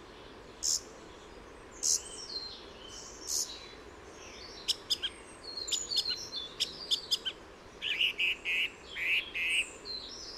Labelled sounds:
Song Thrush (Turdus philomelos)
- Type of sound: Song at dusk